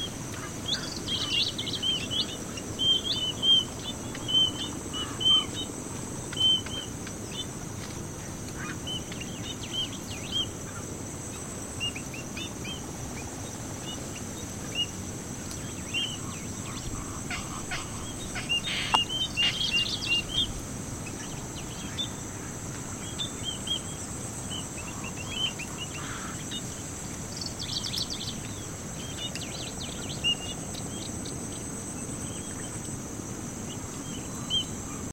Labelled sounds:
Chestnut Munia (Lonchura atricapilla)
- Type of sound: call